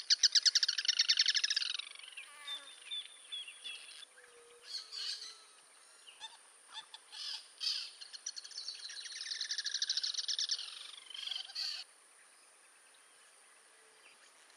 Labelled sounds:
Yellow-chinned Spinetail (Certhiaxis cinnamomeus)